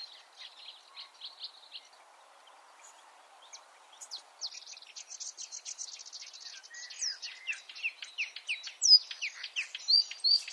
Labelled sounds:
Marsh Warbler (Acrocephalus palustris)
- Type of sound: song